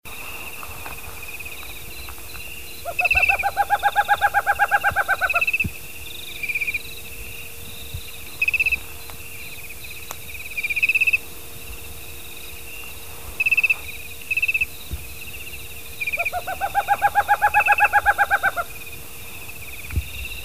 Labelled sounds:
Koepcke's Screech Owl (Megascops koepckeae)
- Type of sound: song
- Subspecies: koepckeae
- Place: Sinsicap, La Libertad, Peru
- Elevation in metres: 2490
- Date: 2004-10-13 21:00
- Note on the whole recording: Response to playback of recording, Same bird as previous recordings. Open agricultural fields with scattered Eucalyptus and quince trees. Collected later (DFL 2217)